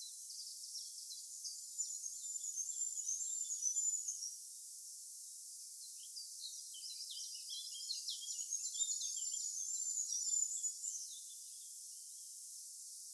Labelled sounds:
Goldcrest (Regulus regulus)
- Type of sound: song